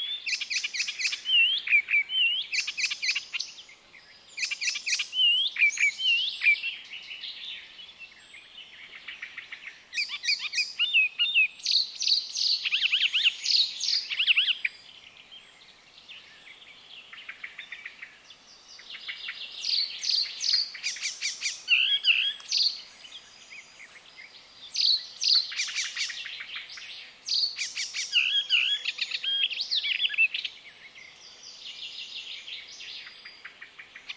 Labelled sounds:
Icterine Warbler (Hippolais icterina)
- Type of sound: song